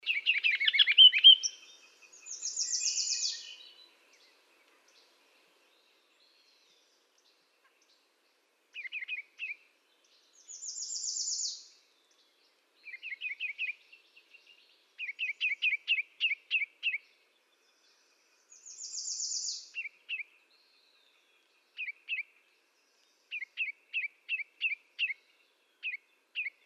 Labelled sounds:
Ruby-crowned Kinglet (Corthylio calendula)
- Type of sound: song
- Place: Tyhee Lake Provincial Park, near Telkwa, British Columbia, Canada
- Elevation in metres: 500
- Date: 2014-06-22 05:42
- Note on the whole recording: Individual No 3 recorded today; includes long series of one of the song phrases